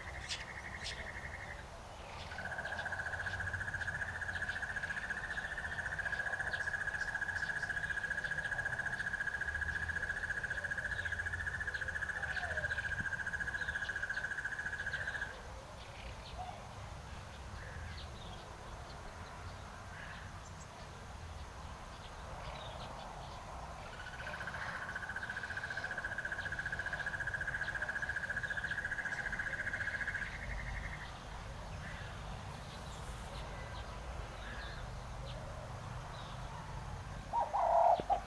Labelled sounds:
Crested Barbet (Trachyphonus vaillantii)
- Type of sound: call